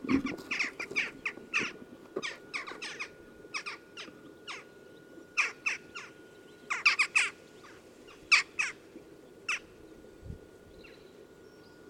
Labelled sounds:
Western Jackdaw (Coloeus monedula)
- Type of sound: call, flight call
- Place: La Jonchère-Saint-Maurice, Haute-Vienne, Nouvelle-Aquitaine, France
- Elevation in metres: 420
- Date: 2020-03-28 11:00
- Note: recording of a group of around 80 birds